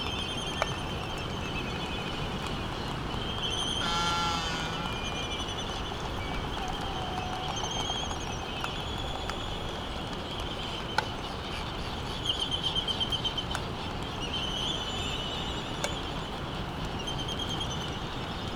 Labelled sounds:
Laysan Albatross (Phoebastria immutabilis)
- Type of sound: display